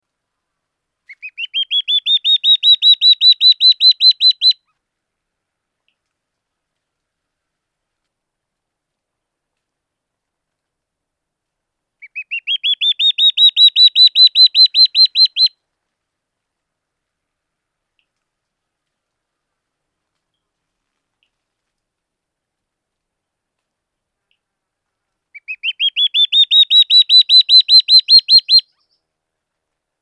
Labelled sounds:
Crescent-faced Antpitta (Grallaricula lineifrons)
- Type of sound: song
- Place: Acanama, Loja, Ecuador
- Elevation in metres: 3300
- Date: 2013-02-01 08:45
- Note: song from a bird at extremely close range, in response to playback. While singing the bird was perched about 1.5m off the ground in a very dense stand of bamboo and elfin forest